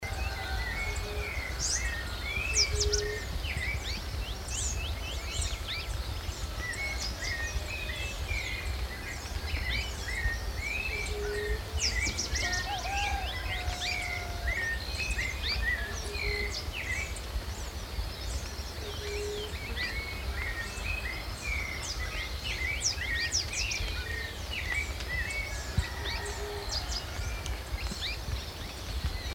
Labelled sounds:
White-winged Brushfinch (Atlapetes leucopterus)
- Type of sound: song
- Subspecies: leucopterus
- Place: Chimborazo: above (S) Huigra, Ecuador
- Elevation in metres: 1350
- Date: 2015-03-08 05:55